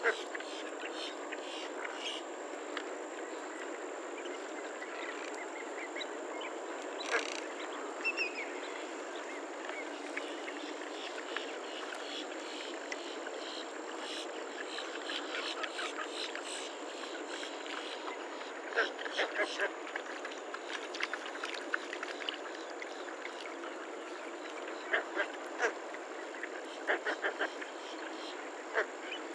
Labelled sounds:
Roseate Spoonbill (Platalea ajaja)
- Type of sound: call